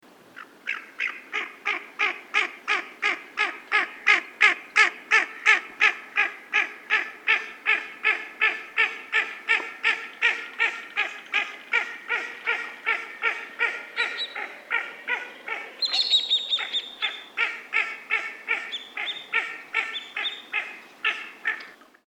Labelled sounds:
Red-billed Teal (Anas erythrorhyncha)
- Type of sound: call
- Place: Bemenavika, Madagascar
- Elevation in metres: 1700
- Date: 2019-08-13